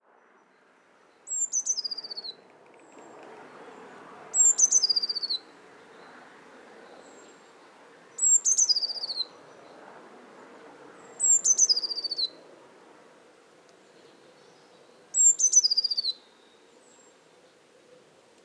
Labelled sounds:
Eurasian Blue Tit (Cyanistes caeruleus)
- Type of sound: song
- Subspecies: caeruleus
- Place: Les Ferres, Alpes-Maritimes, Provence-Alpes-Côte d'Azur, France
- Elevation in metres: 440
- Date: 2015-05-08 12:00